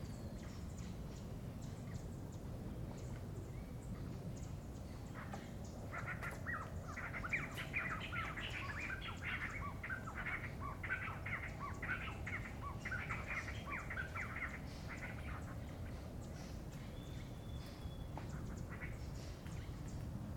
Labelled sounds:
Rufous-backed Wren (Campylorhynchus capistratus)
- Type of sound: song
- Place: Ecoparque El Espino, La Libertad, El Salvador
- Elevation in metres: 1100
- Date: 2016-12-26 07:15